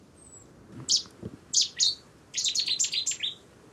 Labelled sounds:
Cetti's Warbler (Cettia cetti)
- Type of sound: song
- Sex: male
- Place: Arrondissement de Rochefort (near Moëze), Charente-Maritime, Nouvelle-Aquitaine, France
- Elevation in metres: 0
- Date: 2020-10-24